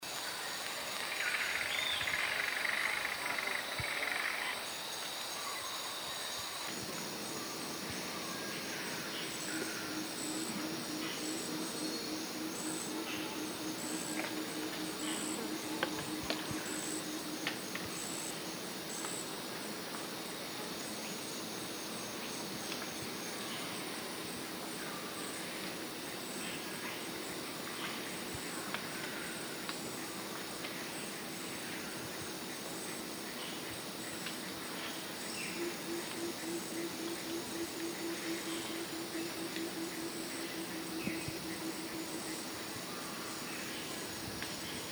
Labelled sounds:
Black-girdled Barbet (Capito dayi)
- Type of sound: call, song
- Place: Rio Teles Pires, Parque Nacional do Juruena, Apiacás, Mato Grosso, Brazil
- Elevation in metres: 140
- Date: 2008-03-07 15:11
- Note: DCB 614-18d